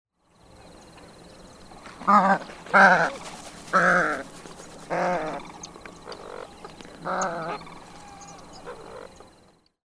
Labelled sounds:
American White Ibis (Eudocimus albus)
- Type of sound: flight call
- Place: Orlando Wetlands, Christmas, Orange County, Florida, United States
- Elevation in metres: 0
- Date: 2019-01-06 07:27
- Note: one adult taking flight